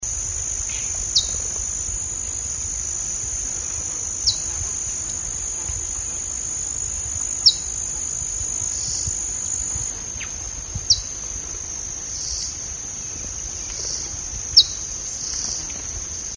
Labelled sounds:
Rufous-collared Sparrow (Zonotrichia capensis)
- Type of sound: call
- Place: Jujuy: Las Maderas, Argentina
- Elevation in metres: 1190
- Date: 2007-04-27 16:20
- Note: Tape ref. A 66-67